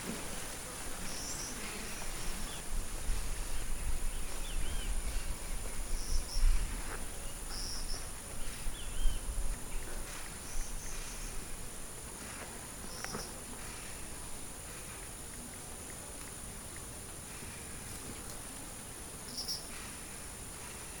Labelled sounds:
Neotropical Palm Swift (Tachornis squamata)
- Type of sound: call, flight call
- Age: adult
- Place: Estreito, Maranhão Fazenda Monte pio, Brazil
- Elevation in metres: 240
- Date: 2023-07-08 14:04
- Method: in the hand